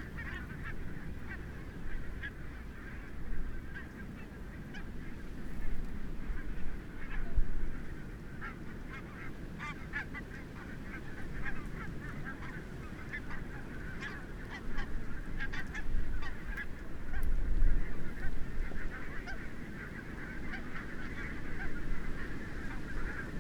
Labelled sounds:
Barnacle Goose (Branta leucopsis)